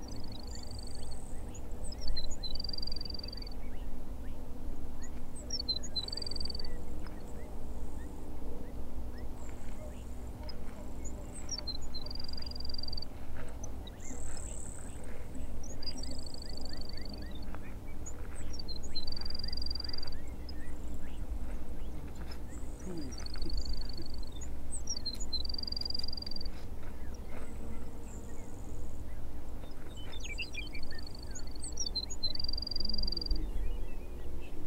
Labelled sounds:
Baird's Sparrow (Centronyx bairdii)
- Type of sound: song